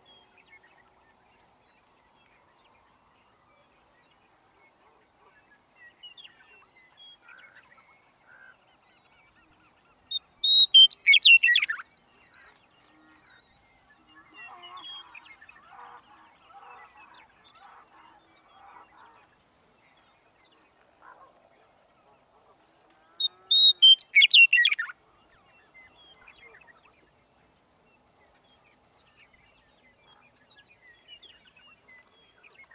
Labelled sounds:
Western Meadowlark (Sturnella neglecta)
- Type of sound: song